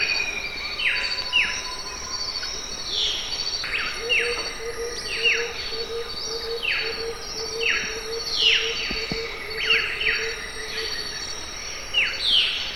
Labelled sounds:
Gilded Barbet (Capito auratus)
- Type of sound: song
- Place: Lower Rio Caura area, Bolivar 50 -, Venezuela
- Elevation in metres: 100
- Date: 1997-03-24 06:00